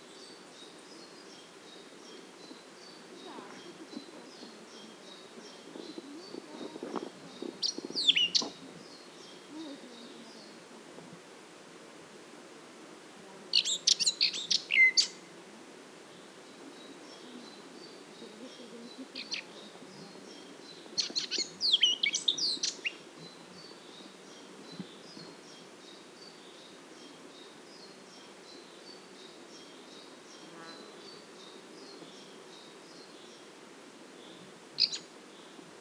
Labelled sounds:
Eurasian Blackcap (Sylvia atricapilla)